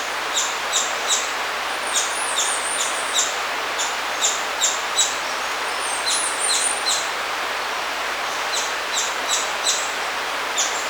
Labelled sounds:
Streak-capped Treehunter (Thripadectes virgaticeps)
- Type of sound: call